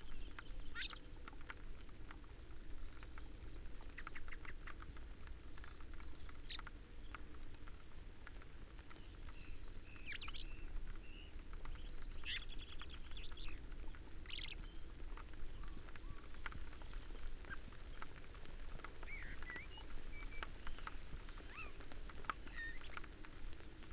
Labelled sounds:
Common Blackbird (Turdus merula)